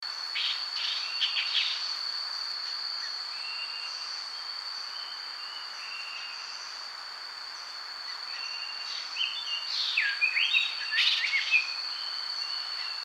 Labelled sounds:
Grey-cheeked Tit-Babbler (Mixornis flavicollis)
- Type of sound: call
- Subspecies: flavicollis
- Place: Carita, West Java, Indonesia
- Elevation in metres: 240
- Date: 2016-07-23 07:49